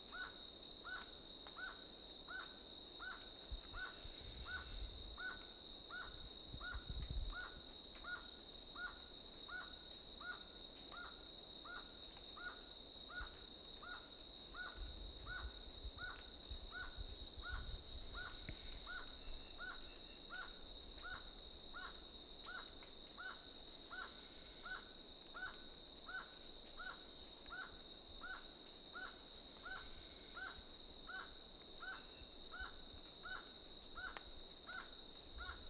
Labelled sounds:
Crimson-rumped Toucanet (Aulacorhynchus haematopygus)
- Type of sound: song